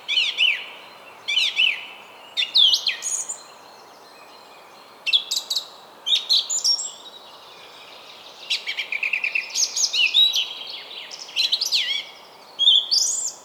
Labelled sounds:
Song Thrush (Turdus philomelos)
- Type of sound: song